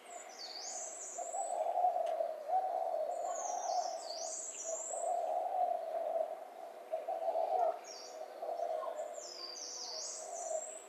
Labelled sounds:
Yellow-browed Warbler (Phylloscopus inornatus)